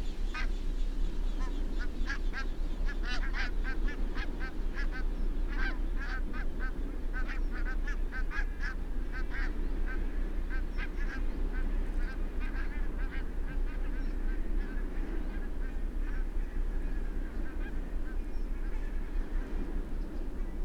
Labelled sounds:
Barnacle Goose (Branta leucopsis)
- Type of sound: flight call